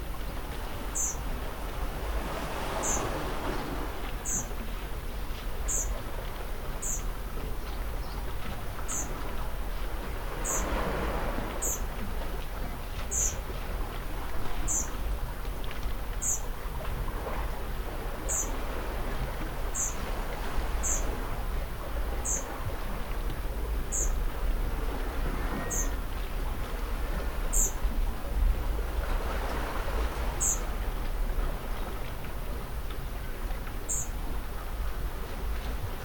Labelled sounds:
Mediterranean Flycatcher (Muscicapa tyrrhenica)
- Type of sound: call
- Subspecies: tyrrhenica
- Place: Lipari (near Panarea), Città metropolitana di Messina, Sicily, Italy
- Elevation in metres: 20
- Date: 2023-06-29 06:30